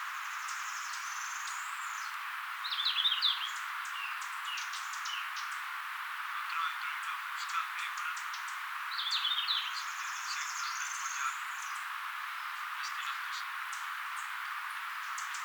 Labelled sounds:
Ashy-throated Bush Tanager (Chlorospingus canigularis)
- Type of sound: song